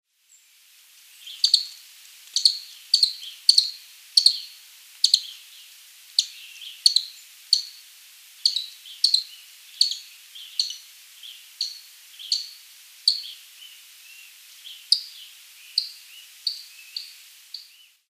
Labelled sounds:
White-throated Treerunner (Pygarrhichas albogularis)
- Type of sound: song
- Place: PP Epu Lauquen, Neuquen, Argentina